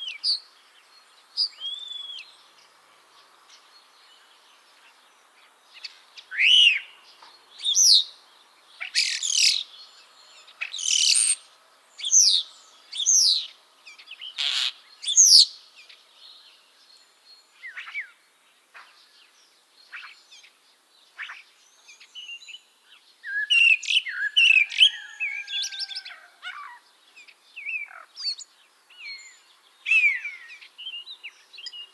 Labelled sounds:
Common Starling (Sturnus vulgaris)